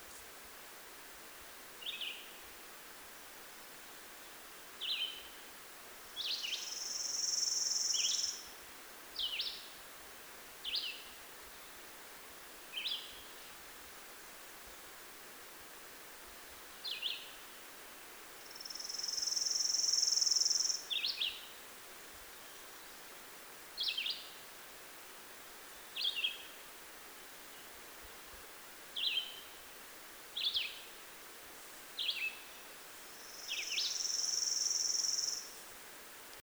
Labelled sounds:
Worm-eating Warbler (Helmitheros vermivorum)
- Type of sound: song